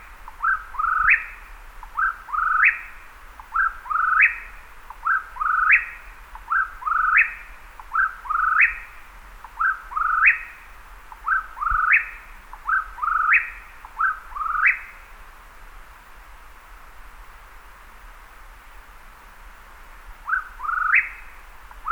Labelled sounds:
Mexican Whip-poor-will (Antrostomus arizonae)
- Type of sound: song